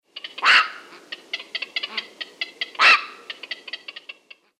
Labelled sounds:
Black-crowned Night Heron (Nycticorax nycticorax)
- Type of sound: call
- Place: PN Lago Puelo, Chubut, Argentina